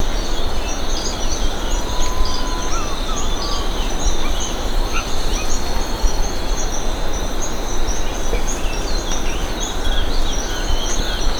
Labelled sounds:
Madagascar Green Pigeon (Treron australis)
- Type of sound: song
- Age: adult
- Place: Antsirabe, Sambava, Antsiranana Province, Madagascar
- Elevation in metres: 480
- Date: 2020-10-19 17:10